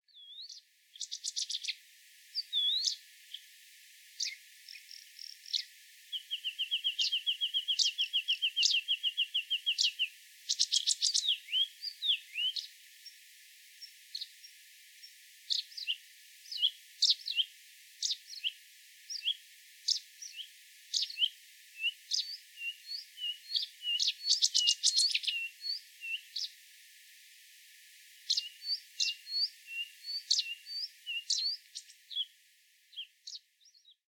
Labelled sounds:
Violet-eared Waxbill (Granatina granatina)
- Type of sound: call
- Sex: female, male
- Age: adult
- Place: JB Marks Local Municipality, Southern DC, North West, South Africa
- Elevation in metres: 1400
- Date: 2020-07-25 07:30
- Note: Male and female bird calling from scattered thornveld